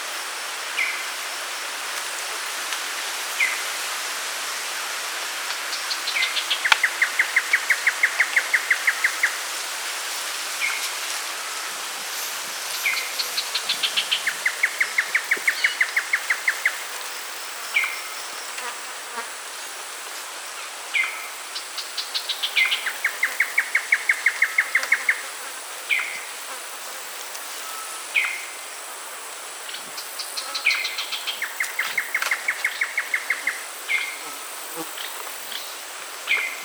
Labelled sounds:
Chattering Gnatwren (Ramphocaenus sticturus)
- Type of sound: song